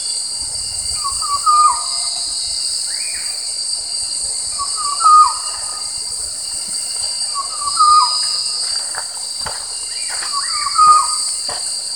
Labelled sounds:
Dark-throated Oriole (Oriolus xanthonotus)
- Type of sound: song
- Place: Johor (near Mersing), Johor, Malaysia
- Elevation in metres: 0
- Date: 2017-08-19 10:53